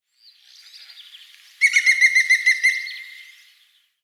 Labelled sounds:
Levaillant's Woodpecker (Picus vaillantii)
- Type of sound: call, song
- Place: Toubkal National Park (near Oukaimeden), Al Haouz, Marrakesh-Tensift-El Haouz, Morocco
- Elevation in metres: 2600
- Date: 2014-03-07 10:30